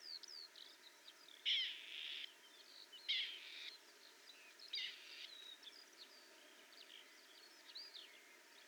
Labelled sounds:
Grey Partridge (Perdix perdix)
- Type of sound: song
- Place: Villepreux, Yvelines, Île-de-France, France
- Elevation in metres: 80
- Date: 2020-03-27 05:00